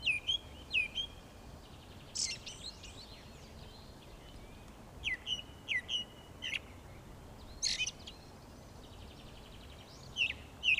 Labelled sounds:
Ring Ouzel (Turdus torquatus)
- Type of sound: song